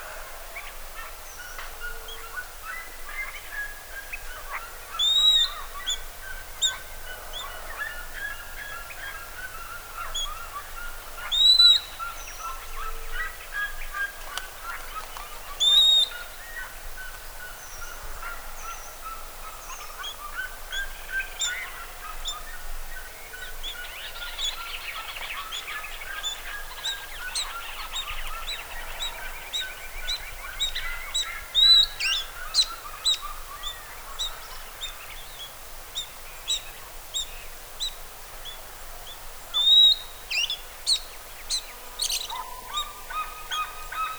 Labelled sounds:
Southern Beardless Tyrannulet (Camptostoma obsoletum)
- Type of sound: canto/chamado